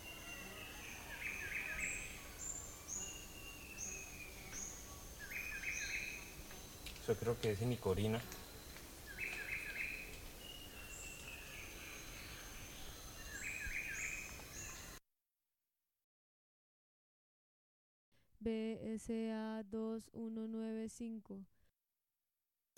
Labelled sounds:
White-breasted Wood Wren (Henicorhina leucosticta)
- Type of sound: song